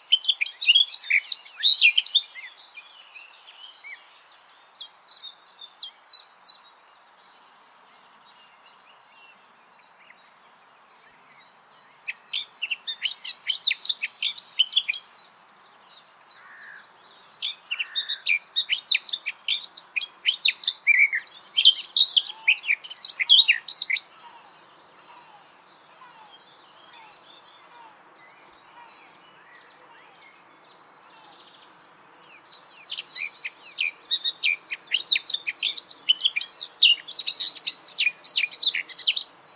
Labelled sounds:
Eurasian Blackcap (Sylvia atricapilla)
- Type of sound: song